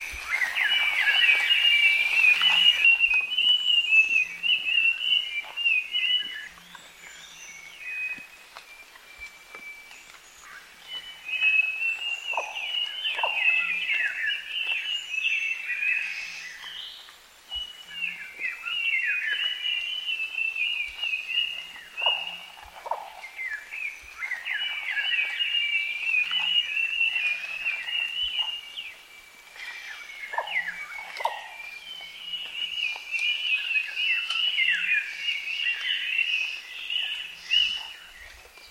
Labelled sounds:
Blue-fronted Blue Flycatcher (Cyornis hoevelli)
- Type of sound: song
- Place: Lore Lindu National Park, Sulawesi, Indonesia
- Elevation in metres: 1900
- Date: 2014-09-08 08:30